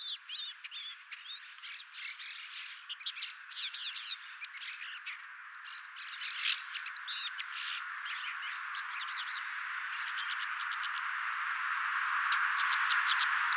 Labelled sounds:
White-banded Mockingbird (Mimus triurus)